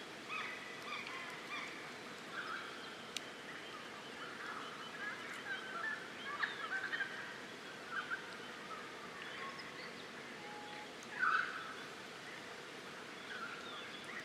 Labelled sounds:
Noisy Friarbird (Philemon corniculatus)